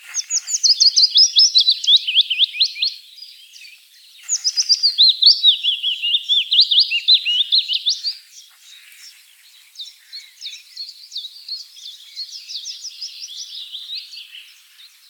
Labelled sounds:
Willow Warbler (Phylloscopus trochilus)
- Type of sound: song
- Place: Mousseaux-sur-Seine, Yvelines, Île-de-France, France
- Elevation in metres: 40
- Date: 2017-04-02 09:00